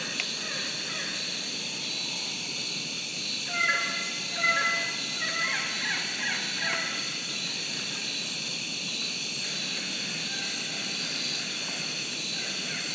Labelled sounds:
Blue-backed Parrot (Tanygnathus sumatranus)